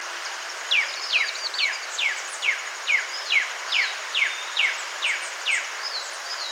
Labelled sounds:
Black-backed Puffback (Dryoscopus cubla)
- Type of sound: call
- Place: Livingstone Beach Resort, Bagamoyo, Pwani Region, Tanzania
- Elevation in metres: 10
- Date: 2018-12-15 06:30
- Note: Close to the beach and saltpans